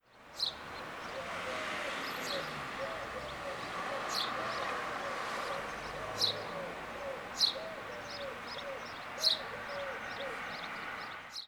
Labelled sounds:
Eurasian Collared Dove (Streptopelia decaocto)
- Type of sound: song
- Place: Ertvelde, Oost-Vlaanderen, Vlaams Gewest, Belgium
- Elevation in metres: 10
- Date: 2022-04-30 15:00